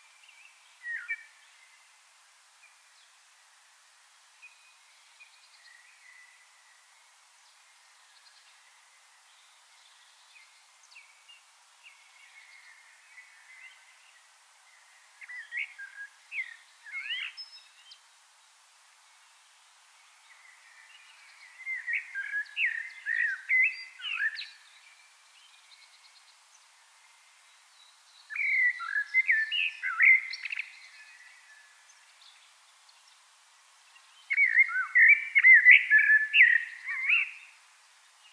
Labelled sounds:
Common Blackbird (Turdus merula)
- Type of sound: song